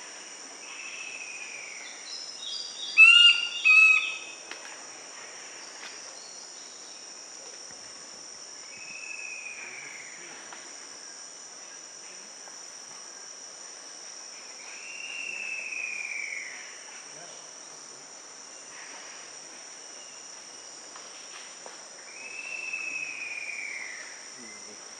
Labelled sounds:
Blue-black Kingfisher (Todiramphus nigrocyaneus)
- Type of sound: song